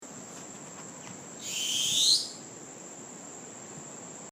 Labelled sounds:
Pacific Long-tailed Cuckoo (Urodynamis taitensis)
- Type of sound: call
- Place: Olosega, Olosega, Manu'a, United States
- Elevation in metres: 150
- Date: 2016-01-01 08:30
- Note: From about 30-40' away up in the canopy which at this location was about 20-25'. Typical call